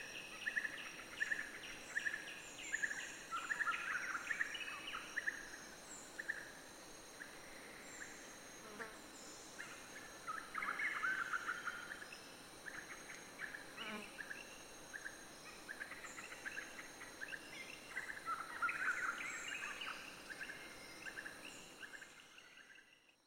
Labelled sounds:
Speckled Tinkerbird (Pogoniulus scolopaceus)
- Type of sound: song